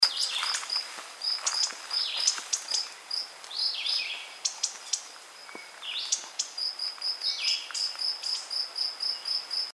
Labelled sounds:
Indigo Bunting (Passerina cyanea)
- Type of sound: call
- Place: Wildcat Mountain WMA, Morris Co, NJ, United States
- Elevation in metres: 280
- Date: 2012-05-12 10:10
- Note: Natural 'spit' notes being given by a male bird perched about 7-8m up in quaking aspen around glade edge